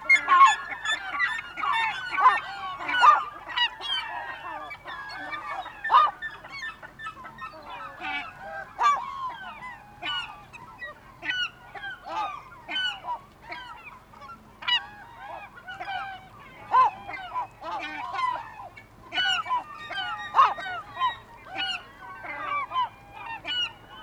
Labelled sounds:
Glaucous Gull (Larus hyperboreus)
- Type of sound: call